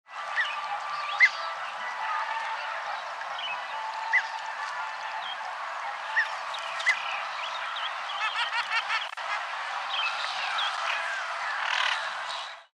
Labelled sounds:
Andaman Teal (Anas albogularis)
- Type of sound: call
- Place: Near Chouldari, South Andaman County, Andaman and Nicobar Islands, India
- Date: 2017-04-23 16:30